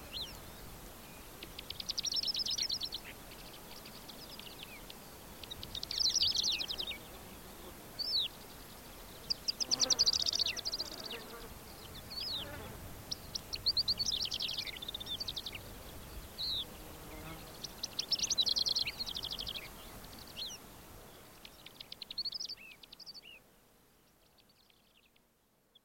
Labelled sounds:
Greater Short-toed Lark (Calandrella brachydactyla)
- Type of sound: song